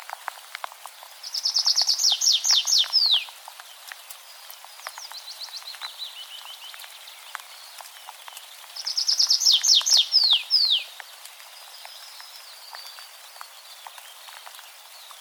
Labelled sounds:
Tree Pipit (Anthus trivialis)
- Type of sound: song
- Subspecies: trivialis
- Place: Jurzec Wloscianski, Poland
- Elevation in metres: 80
- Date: 2010-05-01
- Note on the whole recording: song of a perched bird (shorter than the variant sung in song flight), the last phrase a short song flight-phrase